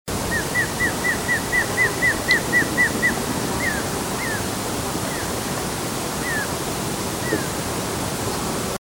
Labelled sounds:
Smoky Bush Tyrant (Myiotheretes fumigatus)
- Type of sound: song
- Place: Pichincha: Guantug Pungo, Maquipucuna, Ecuador
- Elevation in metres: 2700
- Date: 2007-03-07